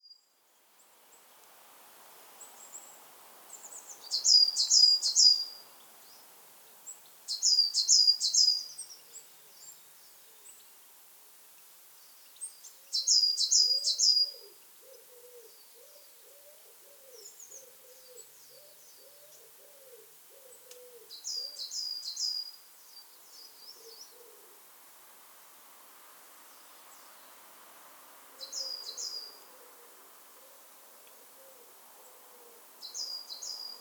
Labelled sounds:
European Goldfinch (Carduelis carduelis)
- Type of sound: call
- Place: Derbyshire Dales District (near Wirksworth), Derbyshire, England, United Kingdom
- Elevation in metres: 150
- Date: 2018-07-23 07:30